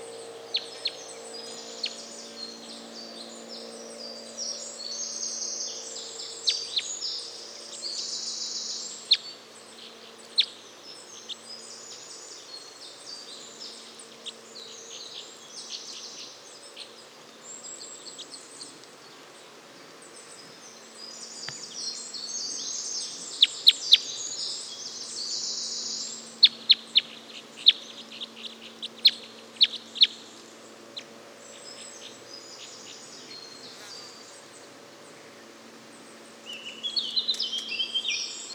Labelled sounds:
Red Crossbill (Loxia curvirostra)